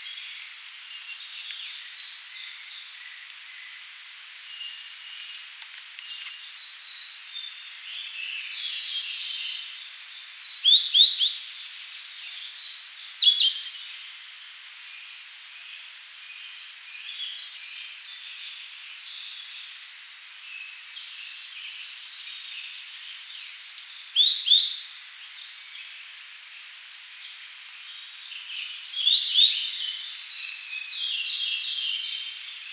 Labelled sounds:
Collared Flycatcher (Ficedula albicollis)